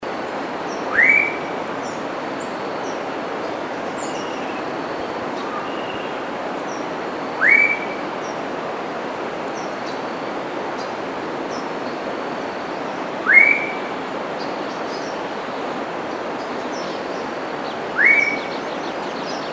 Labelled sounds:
Black Pitohui (Melanorectes nigrescens)
- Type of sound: call
- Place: Near Kumul Lodge, Enga Province, Papua New Guinea
- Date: 2008-09-17